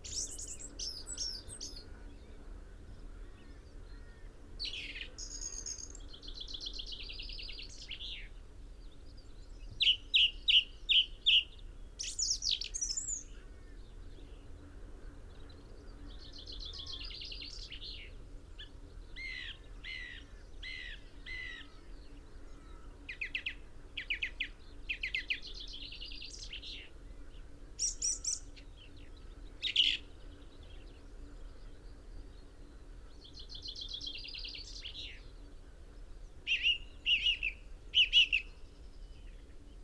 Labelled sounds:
Song Thrush (Turdus philomelos)
- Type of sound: song